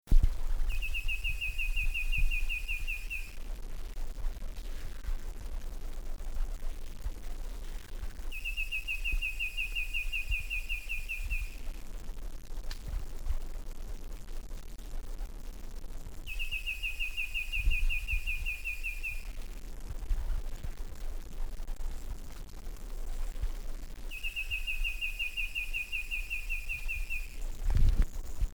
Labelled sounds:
Allpahuayo Antbird (Percnostola arenarum)
- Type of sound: song
- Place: Allpahuayo-Mishana Reserve, Loreto, Peru
- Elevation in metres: 200
- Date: 2003-06-26 8:30